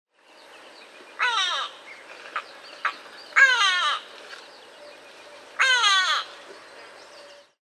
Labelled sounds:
Grey Go-away-bird (Crinifer concolor)
- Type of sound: call
- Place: Punda Maria area, Kruger National Park, Limpopo, South Africa
- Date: 2013-02-06 16:00